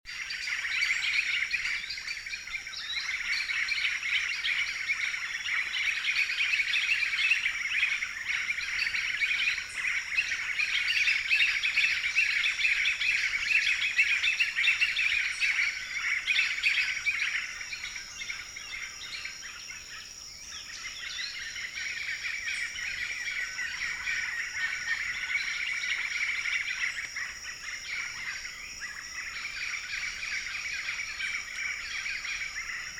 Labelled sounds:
White-fronted Nunbird (Monasa morphoeus)
- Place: PNN Chiribiquete, cunaré- Amú, Colombia
- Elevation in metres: 350
- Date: 2001-01-02